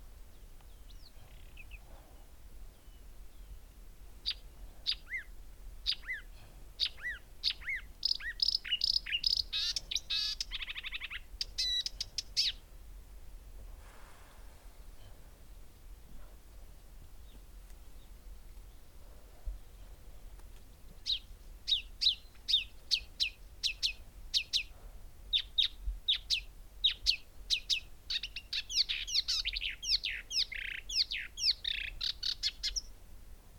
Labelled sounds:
Marsh Warbler (Acrocephalus palustris)
- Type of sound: song